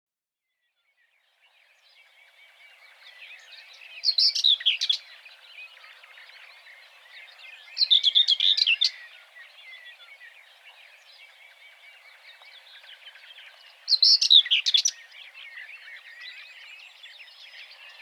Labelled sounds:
Common Whitethroat (Curruca communis)
- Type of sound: song
- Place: Gützkow, Germany
- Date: 2005-06-12
- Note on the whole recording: s avonds/'s nachts. Grasmus. Een vrij korte opname, maar de karakteristieke zang is goed te horen. from: "Sprosser bei Gützkow", 2005, Rombout de Wijs. Sinds lang heb ik een zwak voor de zang van de Noordse Nachtegaal, Sprosser in het Duits. Meer nog dan onze gewone Nachtegaal spreekt zijn zang mij aan: voller en lager van klank, wat trager en met karakteristieke ratels aan het eind van elke zangstrofe. Toen ik dan in de gelegenheid was om met een aantal collega's van Natuurmonumenten een bezoek brengen aan het dal van de Peene in voormalig Oost Duitsland, heb ik die kans gegrepen om zijn zang op te nemen. Het bezoek was van 10-14 juni 2005, van alle 4 overnachtingen heb ik een deel gewijd aan het opnemen van geluiden. Naast de zang van ze soort, heb ik ook andere soorten opgenomen, maar op vrijwel alle opnames zijn ook Sprosser te horen. De opnames zijn gemaakt rond onze verblijfplaats in GUtzkow. In de directe omgeving hiervan zijn verschillende voorbeelden aanwezig van voormalige landbouwgebieden, die nu een natuurbestemming hebben gekregen, het doel van het werkbezoek